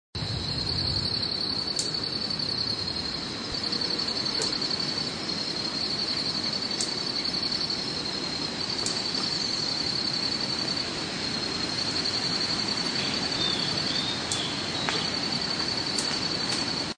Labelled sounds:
Southern Antpipit (Corythopis delalandi)
- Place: PROCOSARA, PN San Rafael, Paraguay
- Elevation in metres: 200
- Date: 2006-11-30 06:12